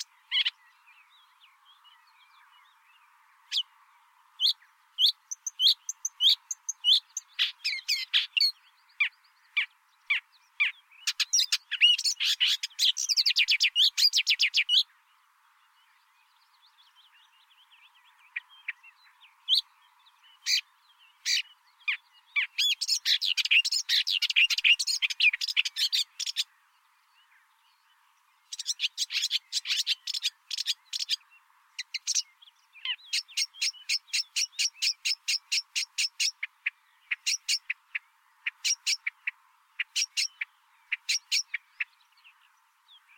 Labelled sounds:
Marsh Warbler (Acrocephalus palustris)
- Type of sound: song